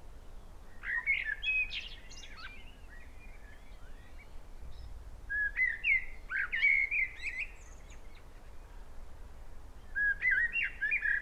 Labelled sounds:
Common Blackbird (Turdus merula)
- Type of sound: song